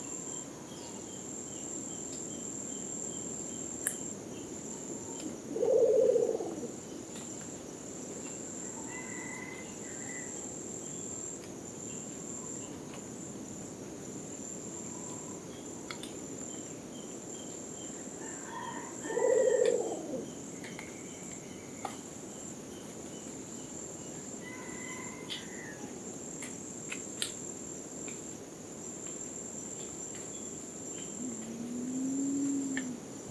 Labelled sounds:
Pacific Imperial Pigeon (Ducula pacifica)
- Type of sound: call